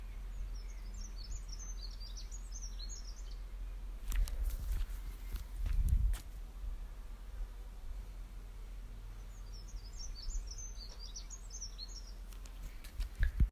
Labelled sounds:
Dunnock (Prunella modularis)
- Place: Garden, Poland
- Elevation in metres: 128
- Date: 2022-06-17 11:30
- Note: Bird was sitting on conifer near house. It was gray with yellow-green stripe